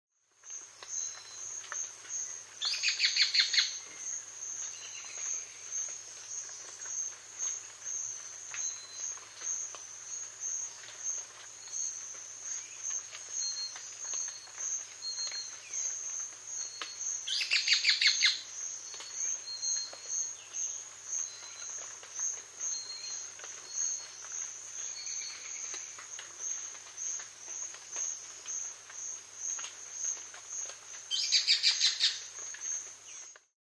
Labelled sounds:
Black Manakin (Xenopipo atronitens)
- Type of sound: call
- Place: Flor de Inirida, Guainía, Colombia
- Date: 2021-11-22 05:15